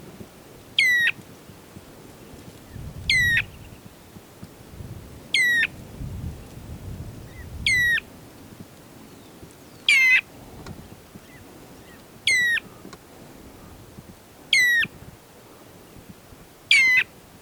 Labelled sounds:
Tawny Antpitta (Grallaria quitensis)
- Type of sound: call
- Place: Fómeque, Cundinamarca - Valle del Frailejón - PNN Chingaza, Colombia
- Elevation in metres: 3200
- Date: 2016-07-21 08:30